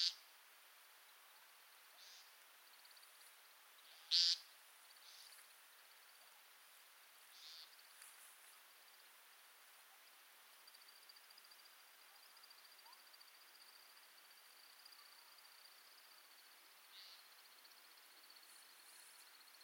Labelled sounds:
American Woodcock (Scolopax minor)